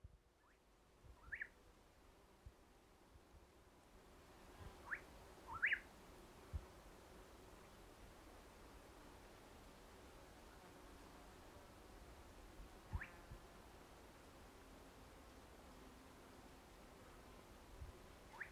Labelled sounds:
Plain-tailed Wren (Pheugopedius euophrys)
- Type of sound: duet, song
- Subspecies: euophrys
- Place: Calacali (near Quito), Metropolitan District of Quito, Pichincha, Ecuador
- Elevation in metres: 2800
- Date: 2016-01-26 11:00
- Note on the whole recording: 2 duetting groups, plus whisper song at beginning